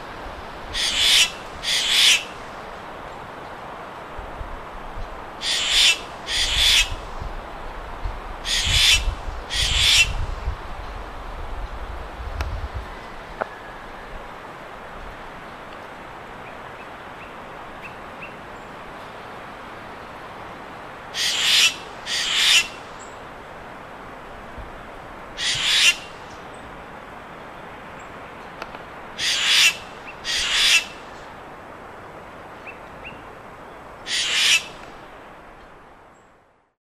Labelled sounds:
Steller's Jay (Cyanocitta stelleri)
- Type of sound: call